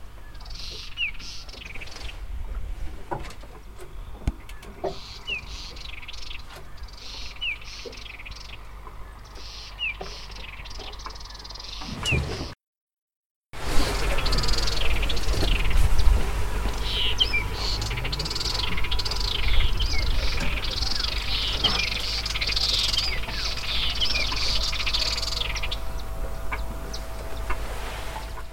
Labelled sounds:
Apolinar's Wren (Cistothorus apolinari)
- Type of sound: song